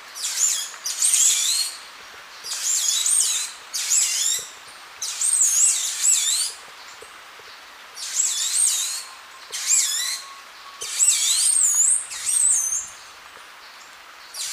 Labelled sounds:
Olive-backed Tanager (Mitrospingus oleagineus)
- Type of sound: song